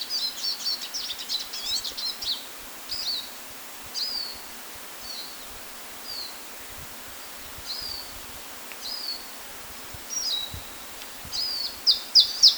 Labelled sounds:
Iberian Chiffchaff (Phylloscopus ibericus)
- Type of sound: song